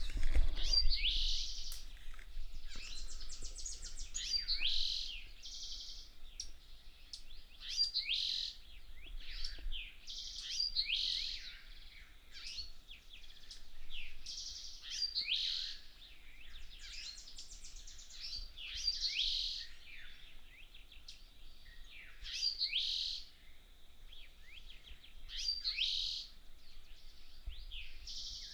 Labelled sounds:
Spotted Towhee (Pipilo maculatus)
- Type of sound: song
- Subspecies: socorroensis
- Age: adult
- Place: Isla Socorro -- Volcán Everman, Mexico
- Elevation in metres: 950
- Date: 2022-01-08 07:30